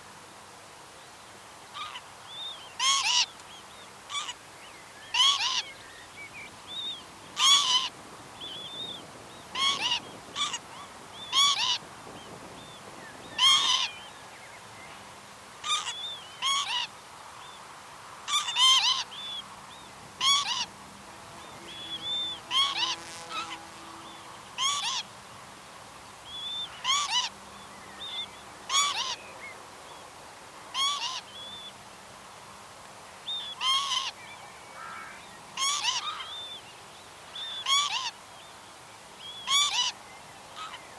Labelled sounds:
Northern Lapwing (Vanellus vanellus)